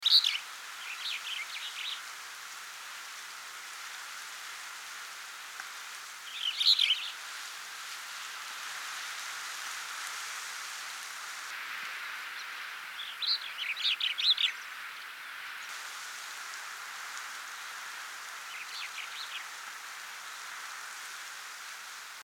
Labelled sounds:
Abyssinian Wheatear (Oenanthe lugubris)
- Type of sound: song
- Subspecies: schalowi
- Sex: male
- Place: Arumeru, Arusha Region, Tanzania
- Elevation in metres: 1800
- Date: 2017-10-27 09:01
- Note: "Schalow's Wheatear" Two cuts combined